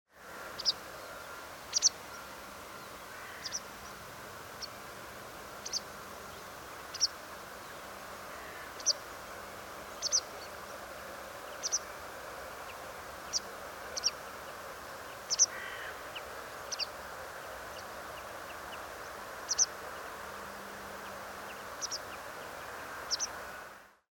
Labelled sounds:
White Wagtail (Motacilla alba)
- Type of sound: flight call
- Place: Kalmthoutse Heide, Antwerpen, Belgium
- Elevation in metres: 20
- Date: 2020-10-31 09:00
- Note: Single bird in flight on migration